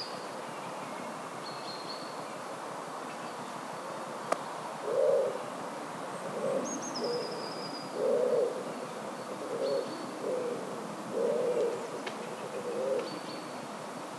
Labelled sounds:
Common Wood Pigeon (Columba palumbus)